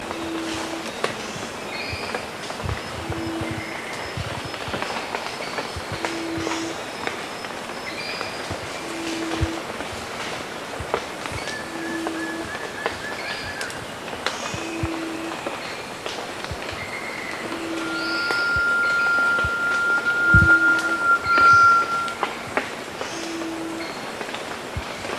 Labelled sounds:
Ruddy Quail-Dove (Geotrygon montana)
- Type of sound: song
- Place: Rio Cristalino Jungle Lodge, Mato Grosso, Brazil
- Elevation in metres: 200
- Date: 2005-07-26 08:00
- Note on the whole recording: ID certainty 100%. (Archiv. tape 375 side B track 22 seq. A)